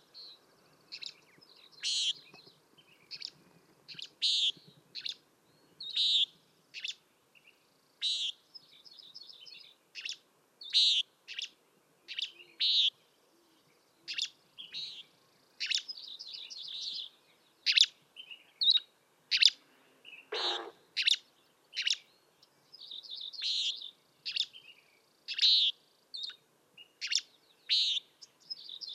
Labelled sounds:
Black-throated Grey Warbler (Setophaga nigrescens)
- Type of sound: dawn song